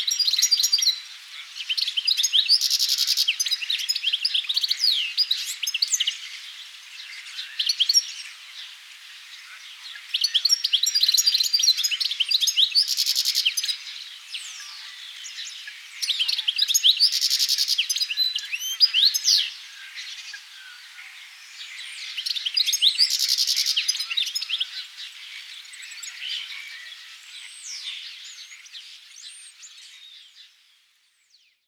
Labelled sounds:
European Goldfinch (Carduelis carduelis)
- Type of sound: song